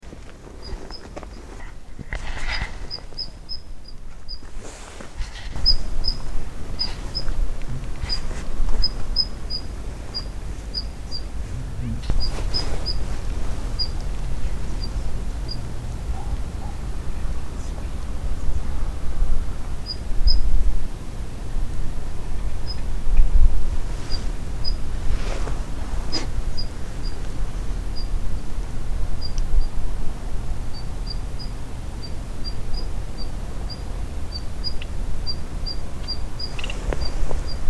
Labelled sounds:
Golden Bush Robin (Tarsiger chrysaeus)
- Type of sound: call
- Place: Sela Pass, Arunachal Pradesh, India
- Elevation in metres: 3900
- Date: 2012-04-19 14:35